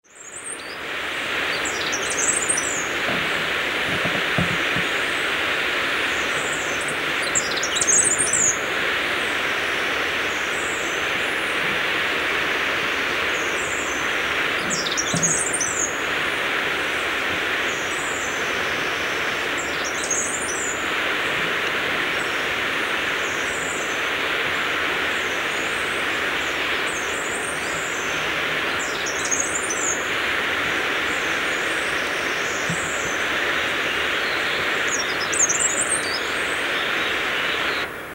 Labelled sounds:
Mountain Wren (Troglodytes solstitialis)
- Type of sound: song
- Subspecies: solstitialis
- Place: Napo: 'Cabañas San Isidro', 1-2 km SW Cosanga, Ecuador
- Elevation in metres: 2100
- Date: 1995-03-12 12:25